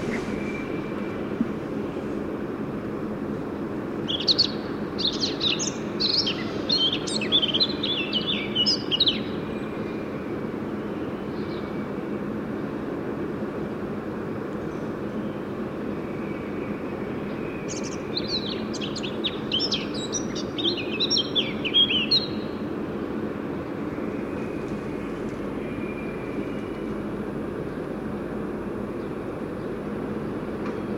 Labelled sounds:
Eurasian Blackcap (Sylvia atricapilla)
- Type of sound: song